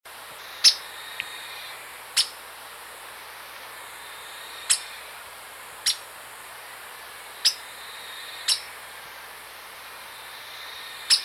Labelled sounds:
Rufous-breasted Leaftosser (Sclerurus scansor)
- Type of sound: call
- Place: Estação Ecológica de Bananal, Bananal, São Paulo, Brazil
- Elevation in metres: 1350
- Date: 1995-03-18 10:20
- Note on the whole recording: DCB 069-12